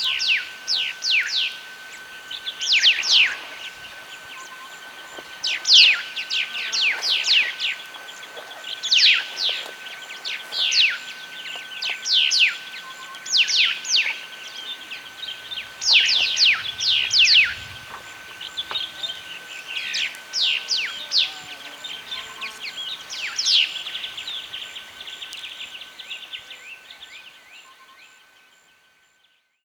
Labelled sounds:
White-browed Laughingthrush (Pterorhinus sannio)
- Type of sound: call